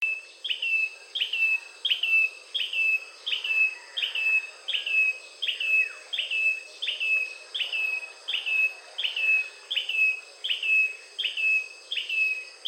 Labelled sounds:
Grey-backed Tailorbird (Orthotomus derbianus)
- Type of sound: song
- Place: Quezon City, Metro Manila, Metro Manila, Philippines
- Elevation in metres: 60
- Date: 2017-06-06 07:00